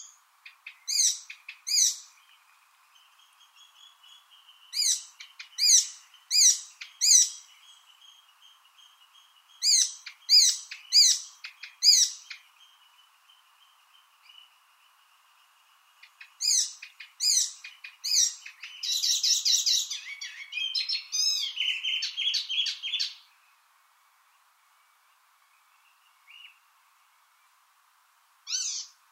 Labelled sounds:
Icterine Warbler (Hippolais icterina)
- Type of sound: song